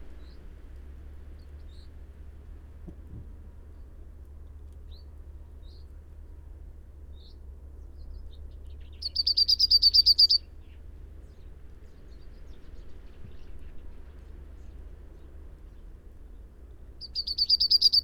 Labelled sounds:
Yellowhammer (Emberiza citrinella)
- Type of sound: song